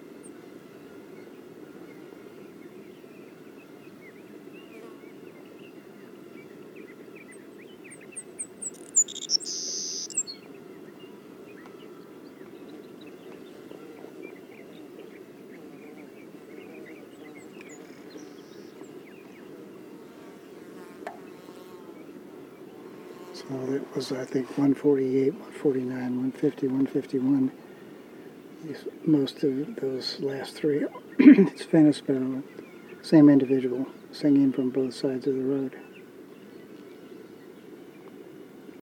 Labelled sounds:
Savannah Sparrow (Passerculus sandwichensis)
- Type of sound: song